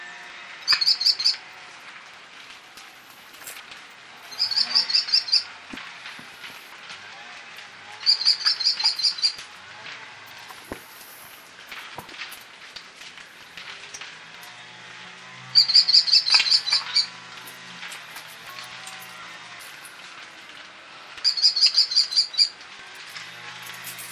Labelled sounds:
American Kestrel (Falco sparverius)
- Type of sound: song
- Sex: male
- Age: adult
- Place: Reserva do Setor Sítio de Recreio Caraíbas-Goiânia, Goiás, Brazil
- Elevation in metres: 750
- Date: 2020-05-26 16:32